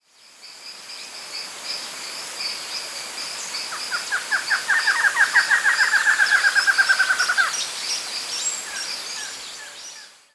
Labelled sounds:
Barred Antshrike (Thamnophilus doliatus)
- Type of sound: song
- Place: Route de Guatemala (Kourou), French Guiana
- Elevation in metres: 10
- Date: 2020-02-21 17:30